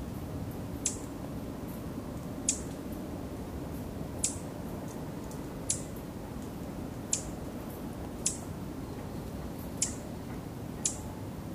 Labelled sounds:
Asian Stubtail (Urosphena squameiceps)
- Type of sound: call